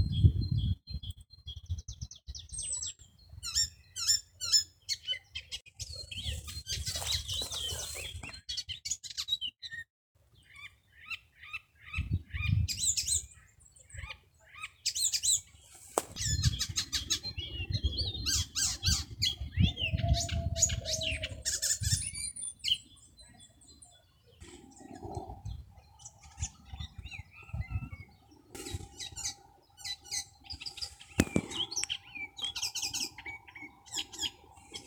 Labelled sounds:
Icterine Warbler (Hippolais icterina)
- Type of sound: song